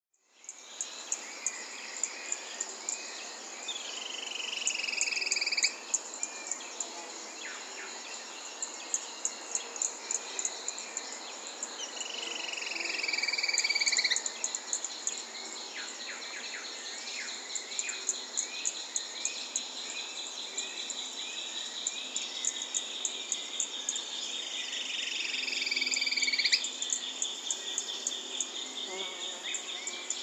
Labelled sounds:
White-throated Spadebill (Platyrinchus mystaceus)
- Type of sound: song
- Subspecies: plumbeiceps
- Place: Estrada dos tucanos, Paraibuna, São Paulo, Brazil
- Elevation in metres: 800
- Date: 2014-12-30 06:00